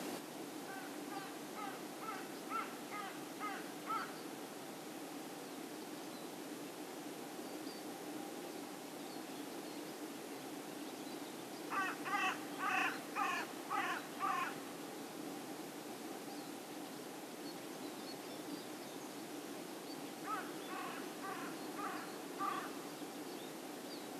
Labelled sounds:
Carrion Crow (Corvus corone)
- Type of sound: call
- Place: Siebentischwald, Augsburg, Bavarian Swabia, Bavaria (rew-SÜD-nord-2tan), Germany
- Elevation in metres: 500
- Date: 2016-03-05 10:00